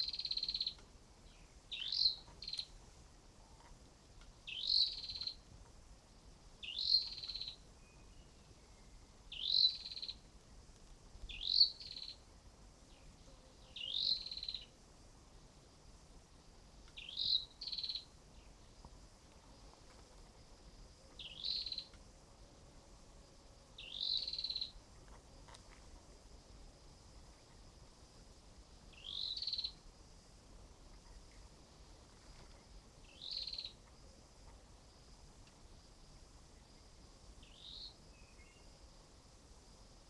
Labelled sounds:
Dark-necked Tailorbird (Orthotomus atrogularis)